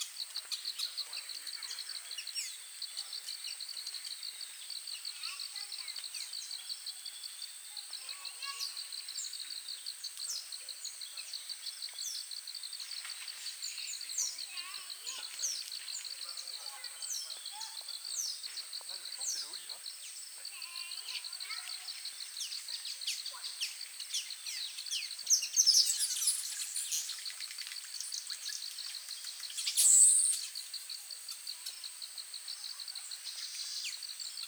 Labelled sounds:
Orange Weaver (Ploceus aurantius)